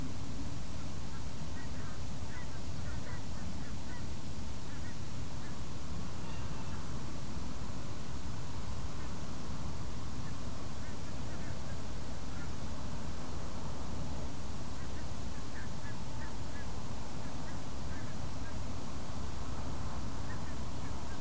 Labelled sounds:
Barnacle Goose (Branta leucopsis)
- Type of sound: nocturnal flight call
- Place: Amersfoort, Graaf Janlaan, Utrecht, Netherlands
- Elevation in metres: 10
- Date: 2019-02-27 00:30
- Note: also Fulica atra